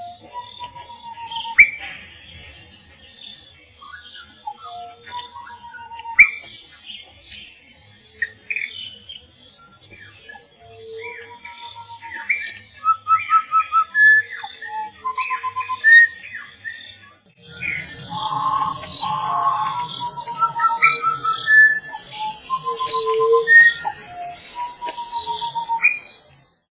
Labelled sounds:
Rufous-and-white Wren (Thryophilus rufalbus)
- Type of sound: song